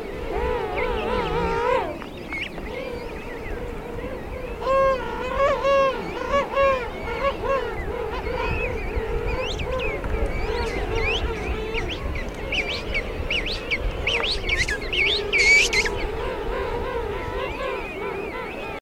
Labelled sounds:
King Penguin (Aptenodytes patagonicus)